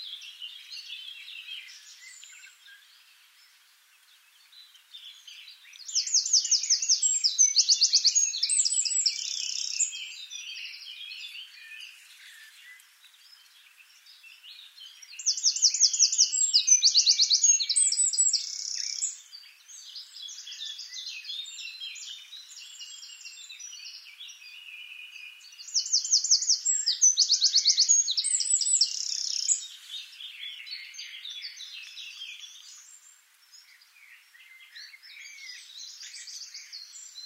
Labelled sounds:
Eurasian Wren (Troglodytes troglodytes)
- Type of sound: song